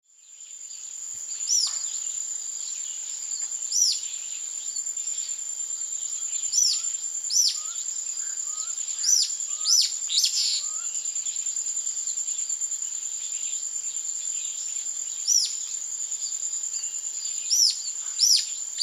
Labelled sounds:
Sulphury Flycatcher (Tyrannopsis sulphurea)
- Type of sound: dawn song
- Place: Awala-Yalimapo, Coswine, French Guiana
- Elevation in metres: 9
- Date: 2010-01-15